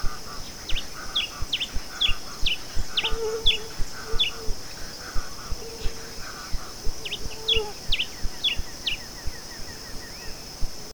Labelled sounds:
White-lined Tanager (Tachyphonus rufus)
- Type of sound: song